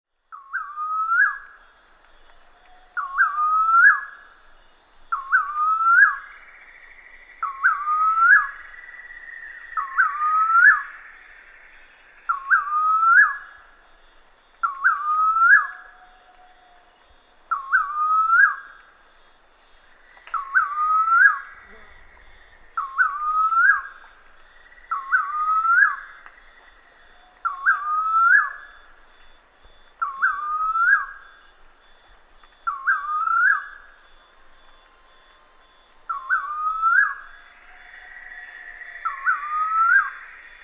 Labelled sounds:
Silky-tailed Nightjar (Antrostomus sericocaudatus)
- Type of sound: canto
- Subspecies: mengeli
- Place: Reserva Florestal Humaitá, Brazil
- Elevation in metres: 180
- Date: 2018-07-18 19:35